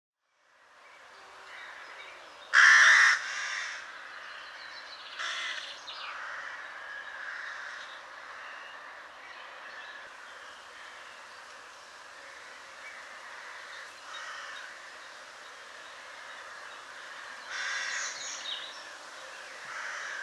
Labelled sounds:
Rook (Corvus frugilegus)
- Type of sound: call
- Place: Villars-les-Dombes, Ain, Rhône-Alpes, France
- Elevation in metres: 280
- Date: 2011-05-14